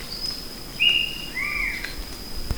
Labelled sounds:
Squirrel Cuckoo (Piaya cayana)
- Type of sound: call
- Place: Taquaral de Goiás, Taquaral de Goiás, Goiás, Brazil
- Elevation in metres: 750
- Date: 2021-10-14 9:24